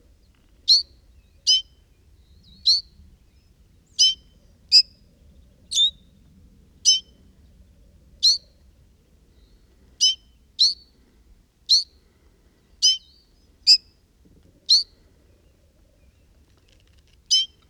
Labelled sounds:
Citril Finch (Carduelis citrinella)
- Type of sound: call